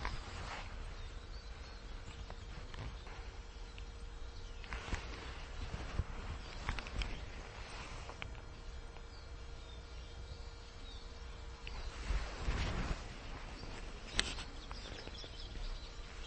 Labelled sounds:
Eurasian Siskin (Spinus spinus)